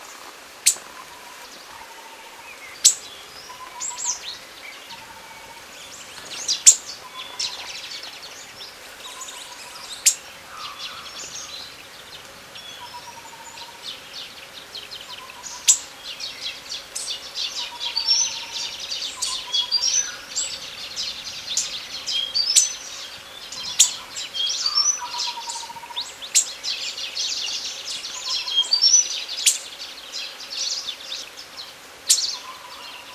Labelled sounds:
Sri Lanka Bush Warbler (Elaphrornis palliseri)
- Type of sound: call
- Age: adult
- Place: Arrenga Pool, Nuwara Eliya, Central Province, Sri Lanka
- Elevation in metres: 2200
- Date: 2007-03-11 08:00
- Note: Two birds creeping close to ground through vegetation